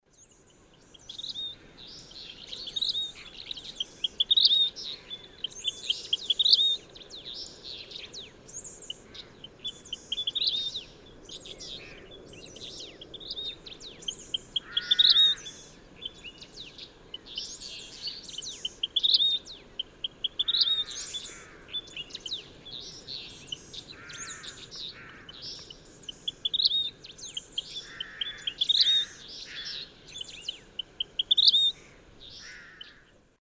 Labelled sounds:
Vermilion Flycatcher (Pyrocephalus obscurus)
- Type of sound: dawn song
- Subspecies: piurae
- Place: Guayas: "Ecuasal", near Salinas, Santa Elena Peninsula, Ecuador
- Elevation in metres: 10